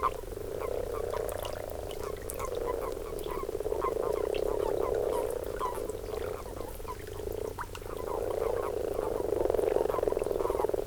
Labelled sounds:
Common Frog (Rana temporaria)
- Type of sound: advertisement call